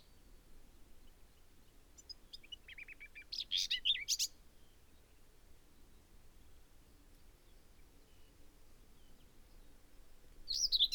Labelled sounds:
Common Whitethroat (Curruca communis)
- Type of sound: song